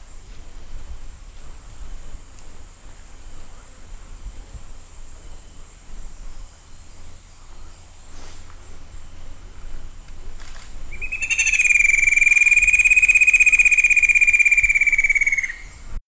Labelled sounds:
Yellow-billed Kingfisher (Syma torotoro)
- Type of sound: song